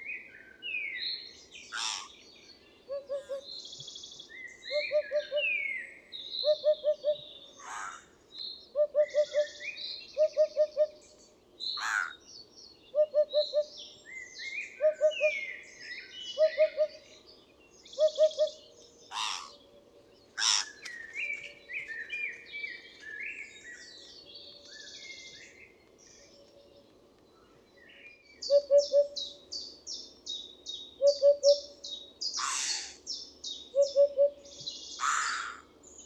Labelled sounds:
Eurasian Hoopoe (Upupa epops)